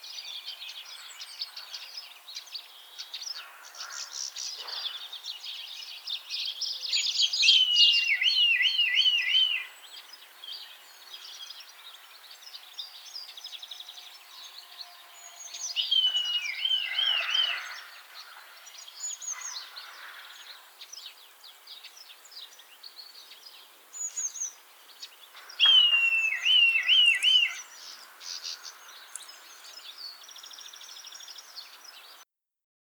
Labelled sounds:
Red Kite (Milvus milvus)